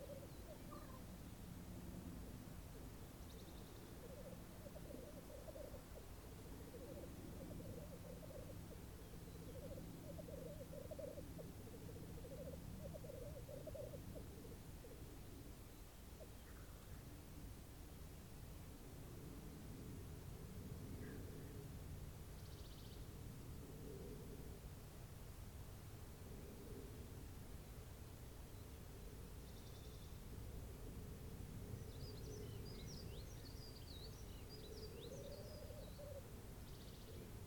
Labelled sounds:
Black Grouse (Lyrurus tetrix)
- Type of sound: song